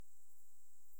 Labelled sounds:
Dark Bush-cricket (Pholidoptera griseoaptera)
- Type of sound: calling song
- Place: Vaals, Vijlen, Groenenweg, Netherlands
- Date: 2017-09-16 00:00